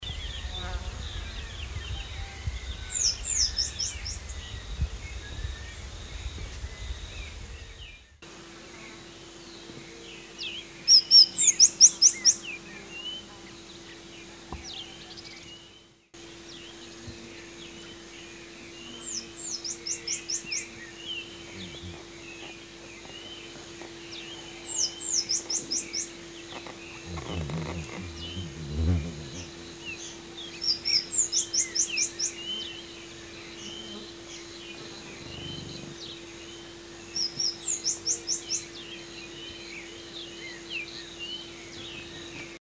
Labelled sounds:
Black-capped Sparrow (Arremon abeillei)
- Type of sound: song
- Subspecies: nigriceps
- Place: Zamora-Chinchipe: SE Zumba, Ecuador
- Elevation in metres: 1113
- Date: 2004-02-12 13:05
- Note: First 8 s natural, rest after playback. Dense arid scrub